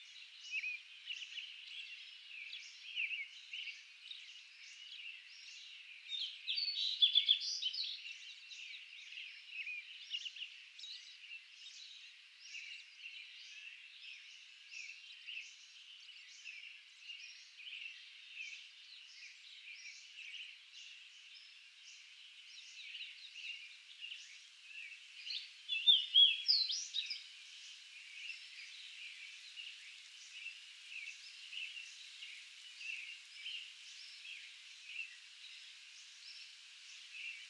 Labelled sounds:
Slate-colored Fox Sparrow (Passerella schistacea)
- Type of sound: song